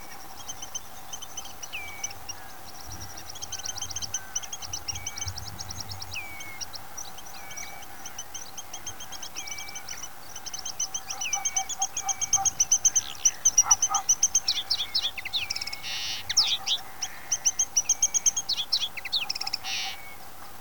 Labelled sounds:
Common Linnet (Linaria cannabina)
- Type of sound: song
- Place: Tacumshin Lake (East End), County Wexford, Ireland
- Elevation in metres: 0
- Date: 2024-04-23 08:00